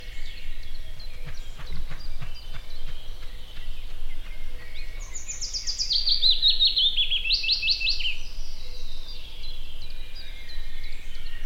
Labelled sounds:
Common Crane (Grus grus)
- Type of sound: noise of wings
- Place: Biebrza Marshes, Poland
- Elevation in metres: 110
- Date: 2018-04-29 06:35